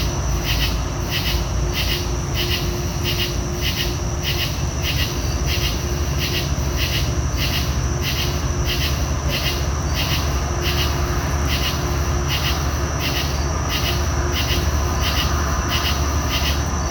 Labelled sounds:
Pterophylla camellifolia
- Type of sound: calling song